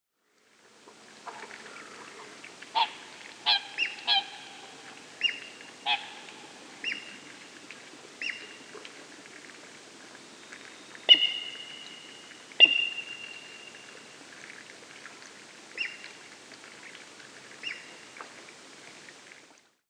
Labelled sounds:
Black-tailed Nativehen (Tribonyx ventralis)
- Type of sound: call
- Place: Mount Wood Homestead area, Sturt NP, New South Wales, Australia
- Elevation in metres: 130
- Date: 2020-08-29 03:30